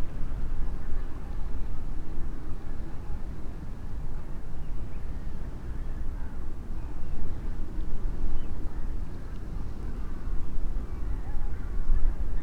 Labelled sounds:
Pink-footed Goose (Anser brachyrhynchus)